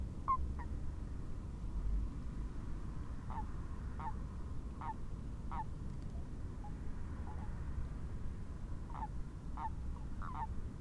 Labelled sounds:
Common Toad (Bufo bufo)
- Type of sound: advertisement call
- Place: Ryedale District (near Helperthorpe), North Yorkshire, England, United Kingdom
- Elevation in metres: 80
- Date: 2024-03-19 04:30